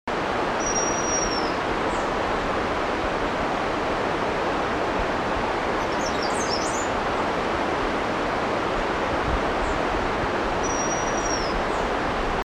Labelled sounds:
Maroon-belted Chat-Tyrant (Ochthoeca thoracica)
- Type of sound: song
- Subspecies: angustifasciata
- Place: Llushpe, Leimebamba, Amazonas, Peru
- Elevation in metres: 2400